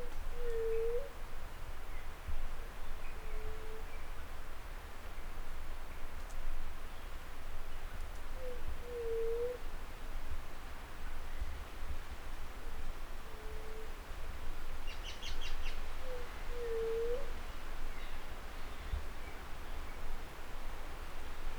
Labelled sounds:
Fuscous Flycatcher (Cnemotriccus fuscatus)
- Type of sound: call